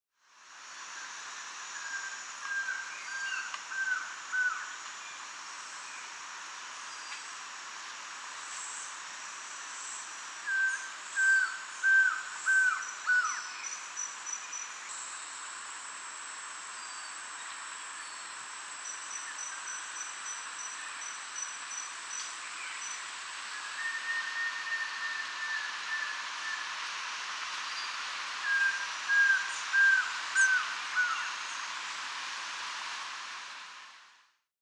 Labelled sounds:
Black-throated Trogon (Trogon rufus)